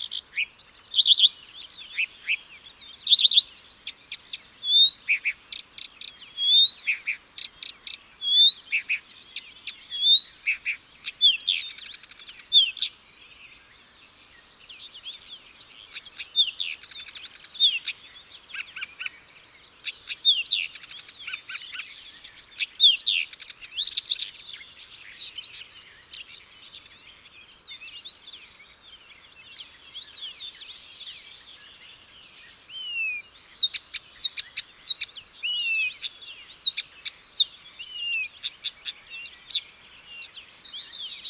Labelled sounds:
Blyth's Reed Warbler (Acrocephalus dumetorum)
- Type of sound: song